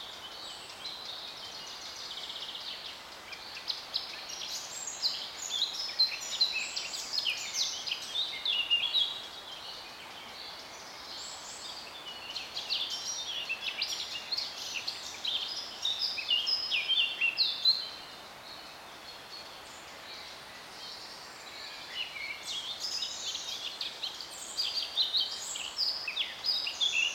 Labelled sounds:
Eurasian Blackcap (Sylvia atricapilla)
- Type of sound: song